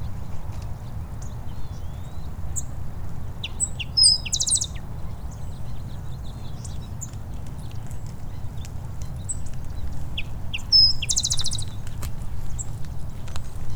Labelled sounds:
Rufous-winged Sparrow (Peucaea carpalis)
- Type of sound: song